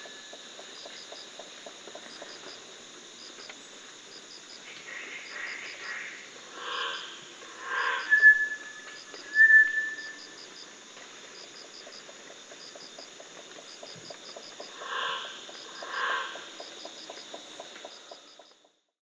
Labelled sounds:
Bornean Black Magpie (Platysmurus aterrimus)
- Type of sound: call